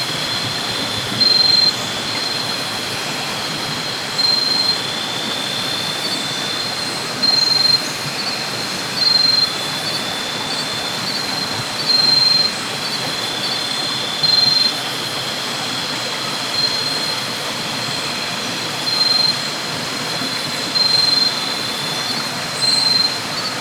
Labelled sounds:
Trellius helverseni
- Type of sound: calling song